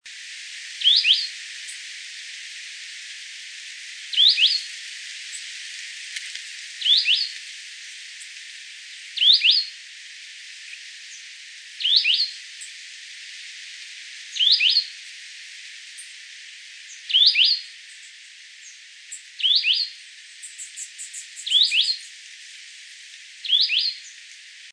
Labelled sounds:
Cuban Vireo (Vireo gundlachii)
- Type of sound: song
- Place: Cuevas de los Portales, Pinar del Rio, Cuba
- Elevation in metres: 130
- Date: 2011-03-30 09:00